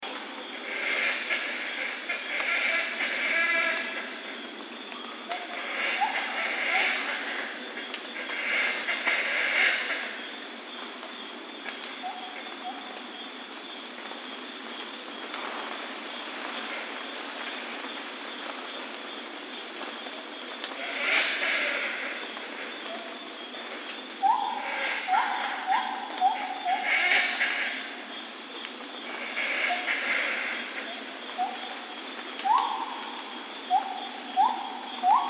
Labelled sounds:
Black Hornbill (Anthracoceros malayanus)
- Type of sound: call
- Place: Johor, Panti Forest Reserve, Bunker Trail, c.1km, Malaysia
- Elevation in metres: 30
- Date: 2012-12-01 08:00
- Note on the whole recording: White-handed Gibbons singing throughout this cut